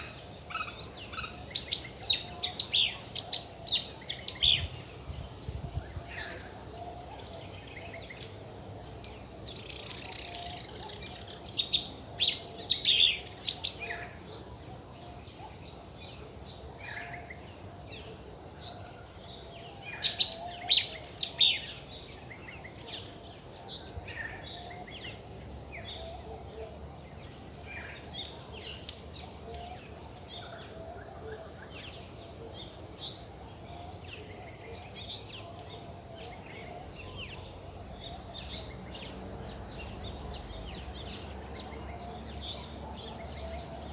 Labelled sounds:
Lemon-bellied Flyrobin (Microeca flavigaster)
- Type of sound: song
- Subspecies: flavigaster
- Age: adult
- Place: Charles Darwin University, Darwin Municipality, Northern Territory, Australia
- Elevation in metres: 10
- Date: 2021-06-12 07:54